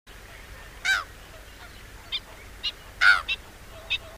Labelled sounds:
Slender-billed Gull (Chroicocephalus genei)
- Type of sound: call
- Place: salinas de bonanza, sanlúcar de barrameda, cádiz, andalucía, Spain
- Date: 2016-08-07